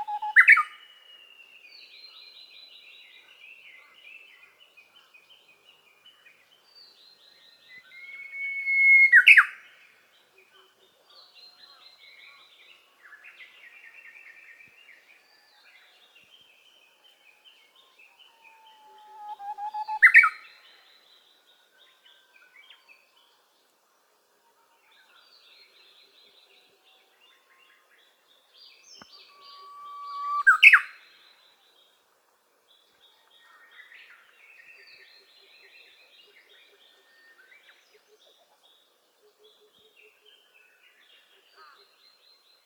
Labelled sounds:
Japanese Bush Warbler (Horornis diphone)
- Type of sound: song